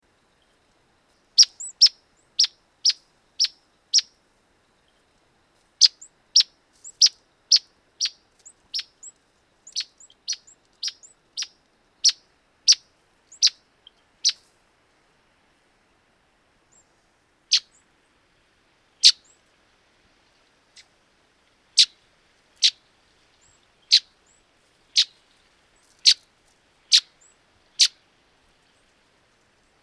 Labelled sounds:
Rufous Wren (Cinnycerthia unirufa)
- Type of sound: call
- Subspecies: unibrunnea
- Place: Acanama, Loja, Ecuador
- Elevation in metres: 3000
- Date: 2013-02-02 11:15
- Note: natural vocalization; calls from one of a small group of birds moving low through bamboo dominated temperate forest